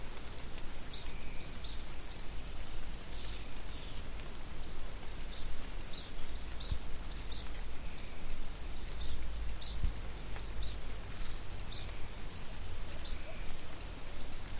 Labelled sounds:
Purple-crowned Plovercrest (Stephanoxis loddigesii)
- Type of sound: song
- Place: Cachoeira Saltinho, Rio dos Cedros, Santa Catarina, Brazil
- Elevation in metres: 750
- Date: 2018-07-26 08:00